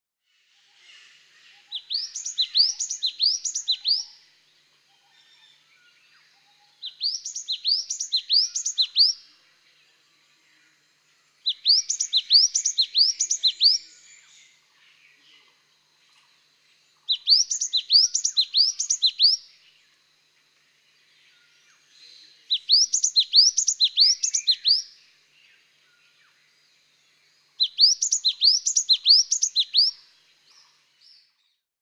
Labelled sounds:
Cinereous Tit (Parus cinereus)
- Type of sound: song
- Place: Nameri Eco Camp, Assam, India
- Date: 2018-04-07 05:30